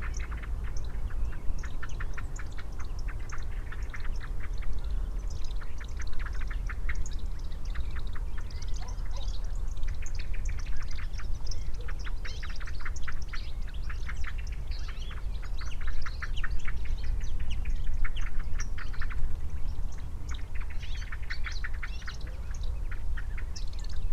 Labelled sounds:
Common Blackbird (Turdus merula)